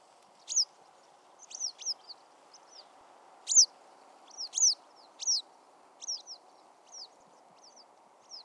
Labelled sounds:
Western Yellow Wagtail (Motacilla flava)
- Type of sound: flight call
- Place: Degernäs, Umeå, Västerbottens län, Sweden
- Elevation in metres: 10
- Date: 2018-08-27 07:00